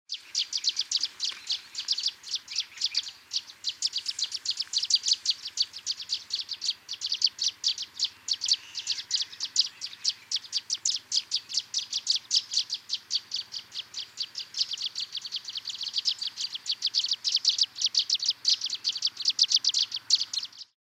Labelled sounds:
Tickell's Leaf Warbler (Phylloscopus affinis)
- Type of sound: call
- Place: Kanda Shan pass, Nangqian, Qinghai, China
- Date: 2019-07-13 11:00
- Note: Birds alarming due to presence of a Grey-backed Shrike